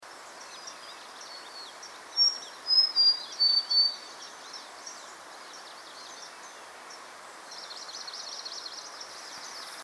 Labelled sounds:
Large-billed Leaf Warbler (Phylloscopus magnirostris)
- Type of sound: song
- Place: along S303 road, Balang Shan, Sichuan, China
- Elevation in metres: 3300
- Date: 2014-07-14 09:06